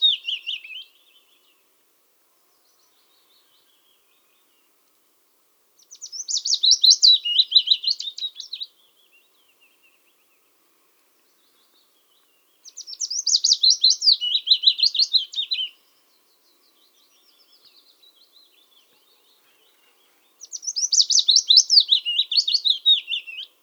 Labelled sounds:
Willow Warbler (Phylloscopus trochilus)
- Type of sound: song